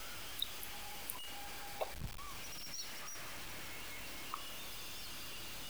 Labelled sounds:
Asian Palm Swift (Cypsiurus balasiensis)
- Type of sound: call
- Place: Racha Thewa (near Tambon Rachathewa), Amphoe Bang Phli, Chang Wat Samut Prakan, Thailand
- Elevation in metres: 0
- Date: 2024-01-12 10:00